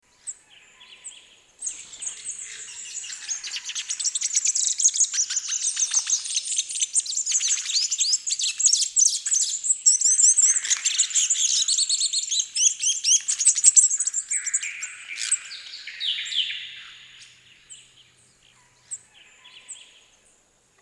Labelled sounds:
Western Spindalis (Spindalis zena)
- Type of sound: song
- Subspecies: townsendi
- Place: The Y, South Abaco, Bahamas
- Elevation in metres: 10
- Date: 2016-05-19 17:10
- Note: songs from a pair of males aggressively interacting, at mid-height in tall, open pine forest